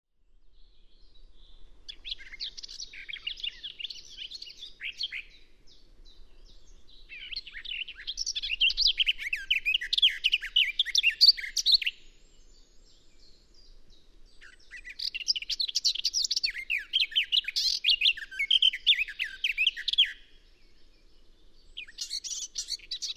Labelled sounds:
Garden Warbler (Sylvia borin)
- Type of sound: song
- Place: Djurholmen, Ängelholm Municipality, Skåne County, Sweden
- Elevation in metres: 160
- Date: 2023-05-30 10:00